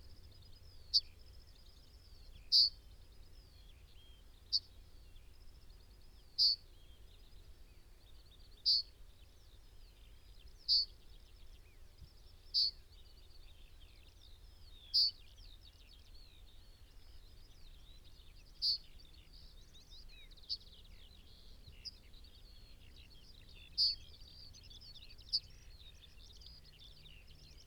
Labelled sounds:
Yellowhammer (Emberiza citrinella)
- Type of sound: call